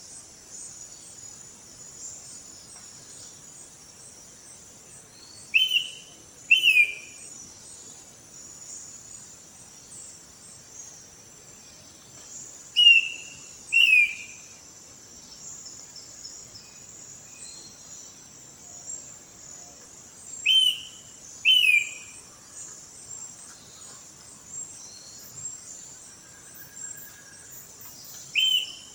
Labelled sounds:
Chestnut-backed Antbird (Poliocrania exsul)
- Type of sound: call